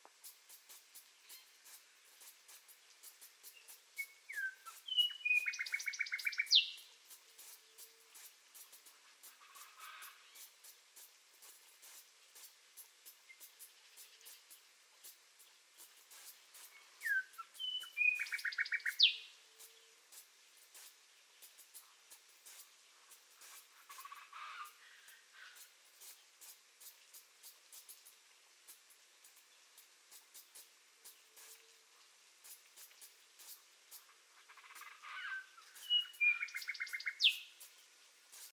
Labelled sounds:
Sinaloa Wren (Thryophilus sinaloa)
- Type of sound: song